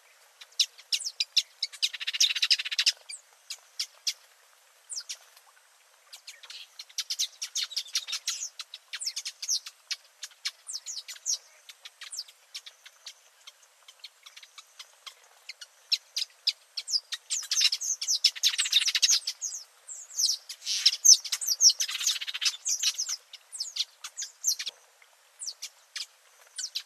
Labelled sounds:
Black-headed Weaver (Ploceus melanocephalus)